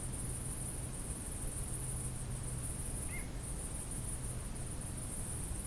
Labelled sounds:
Little Bittern (Ixobrychus minutus)
- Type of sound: nocturnal flight call
- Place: Lübben, Kreis LDS, Germany
- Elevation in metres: 50
- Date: 2022-09-12 22:41
- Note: Could this be little bittern? What else could it be?